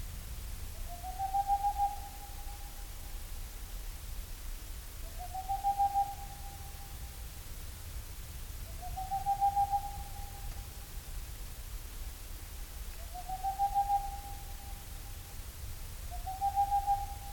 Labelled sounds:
Boreal Owl (Aegolius funereus)
- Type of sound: song